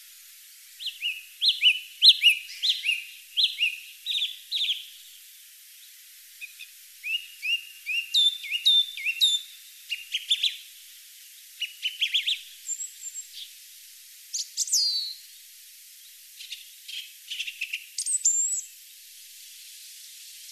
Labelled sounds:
Song Thrush (Turdus philomelos)
- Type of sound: song